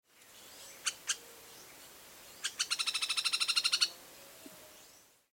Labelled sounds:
Little Woodpecker (Veniliornis passerinus)
- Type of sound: song
- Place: Awala-Yalimapo, digue, French Guiana
- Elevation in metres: 2
- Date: 2007-08-30